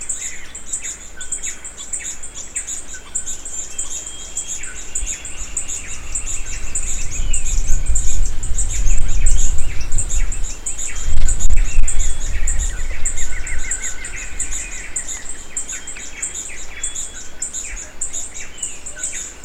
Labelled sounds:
Green-crowned Plovercrest (Stephanoxis lalandi)
- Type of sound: song